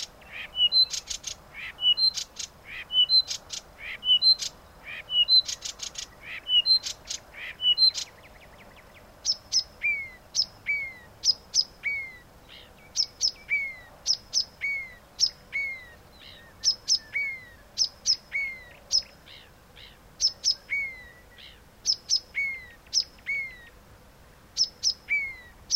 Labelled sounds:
Blyth's Reed Warbler (Acrocephalus dumetorum)
- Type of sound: song